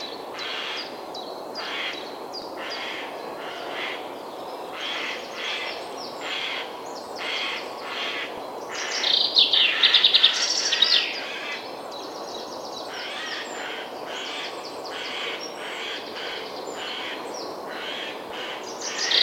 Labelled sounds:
Eurasian Jay (Garrulus glandarius)